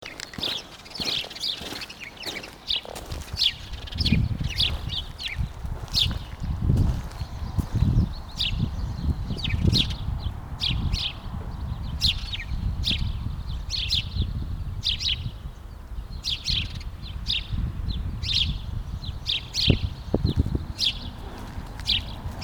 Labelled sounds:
House Sparrow (Passer domesticus)
- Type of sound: call, song
- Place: Noyabrsk, Gorod Noyabr'sk, Yamalo-Nenetskiy, Russian Federation
- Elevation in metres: 110
- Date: 2018-06-12 05:30